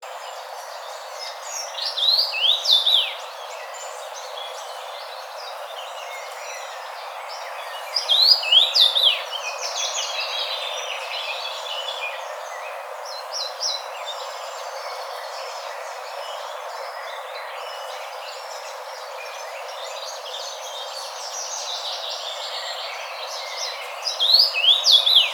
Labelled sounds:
Common Rosefinch (Carpodacus erythrinus)
- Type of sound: song
- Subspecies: erythrinus
- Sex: male
- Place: Cheboksary, gorod Cheboksary, Республика Чувашская - Чувашия, Russian Federation
- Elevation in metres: 190
- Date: 2014-05-22 12:00